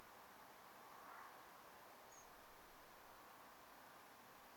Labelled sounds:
Spotted Flycatcher (Muscicapa striata)
- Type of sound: nocturnal flight call
- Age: adult
- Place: Jarrow, County Durham, Great Britain, United Kingdom
- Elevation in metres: 30
- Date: 2020-05-24 23:45
- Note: Probably a flycatcher species, possibly Pied as it doesn't have correct shape/quality for Spotted